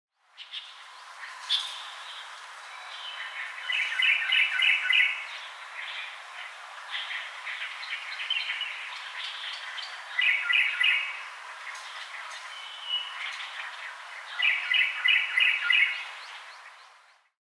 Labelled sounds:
Light-vented Bulbul (Pycnonotus sinensis)
- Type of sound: call, song
- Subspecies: sinensis
- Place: Tianlin Community, Shanghai, China
- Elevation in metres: 10
- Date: 2021-03-31 07:00